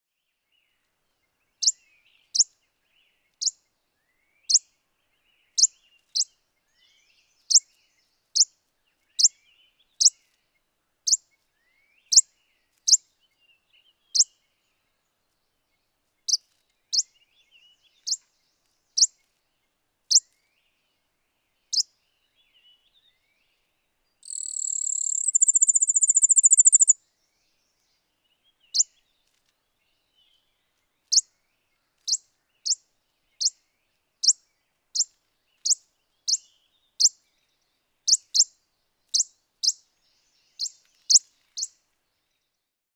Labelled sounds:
Lemon-rumped Warbler (Phylloscopus chloronotus)
- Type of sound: call, song
- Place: Sau Kharak, Uttarakhand, India
- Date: 2019-04-22 5:37